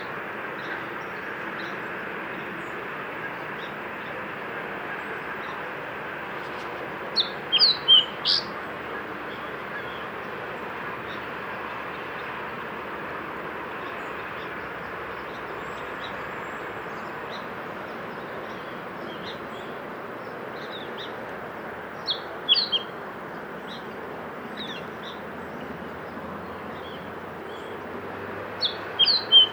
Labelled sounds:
Sooty Fox Sparrow (Passerella unalaschcensis)
- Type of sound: song